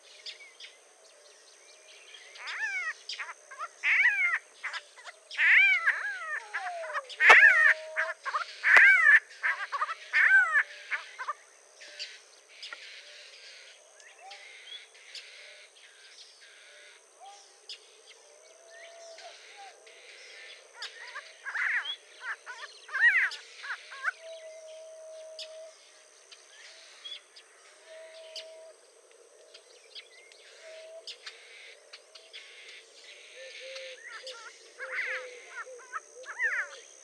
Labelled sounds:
Yucatan Wren (Campylorhynchus yucatanicus)
- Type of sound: song
- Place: Las Coloradas Rd, Yucatan, Mexico
- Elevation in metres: 10
- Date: 2016-08-13 07:30